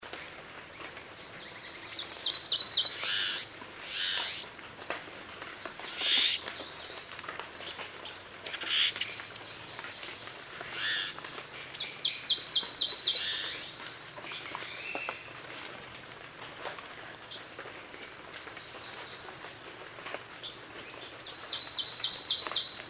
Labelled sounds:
Rufous-crowned Greenlet (Hylophilus poicilotis)
- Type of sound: call, song
- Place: Parque Estadual Intervales. Barra Grande, Brazil
- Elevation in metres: 900
- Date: 2004-04-06 07:53
- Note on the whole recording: Humid forest edge